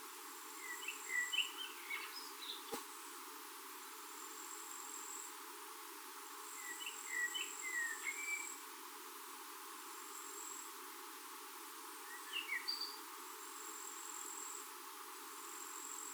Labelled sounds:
Common Blackbird (Turdus merula)
- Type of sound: song